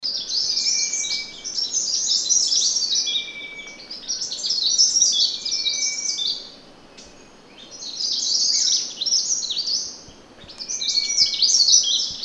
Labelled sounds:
Island Leaf Warbler (Phylloscopus poliocephalus)
- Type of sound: song
- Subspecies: becki
- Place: Chupukama Ridge Guadalcanal 1320m, Solomon Islands
- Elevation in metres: 1320
- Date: 2015-09-15 08:00